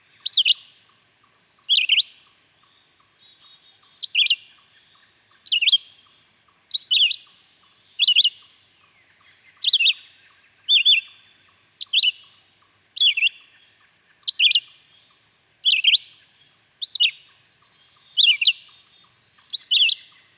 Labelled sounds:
Red-eyed Vireo (Vireo olivaceus)
- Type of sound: song